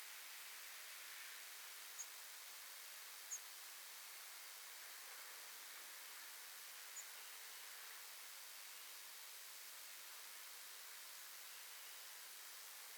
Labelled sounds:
Common Firecrest (Regulus ignicapilla)
- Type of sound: nocturnal flight call
- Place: Plaça Vila VNG - Catalunya, Spain
- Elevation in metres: 20
- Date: 2022-09-26 03:40